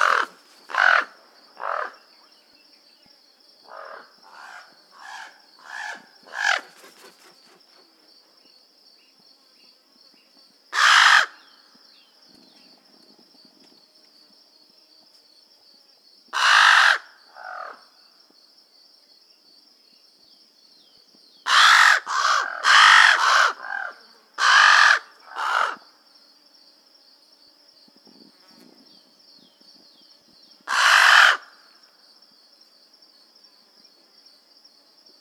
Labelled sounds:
White-necked Raven (Corvus albicollis)
- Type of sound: call